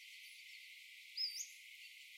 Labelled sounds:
Pacific-slope Flycatcher (Empidonax difficilis)
- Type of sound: call
- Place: Torrey Pines State Reserve, upper trails, San Diego, California, United States
- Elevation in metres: 100
- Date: 2019-04-20 10:00
- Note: Single call recorded, however the bird repeated this slurred call numerous times over a several minute observation Recording cropped, amplified, and filtered for low-frequency content Flycatcher/pewee-type call?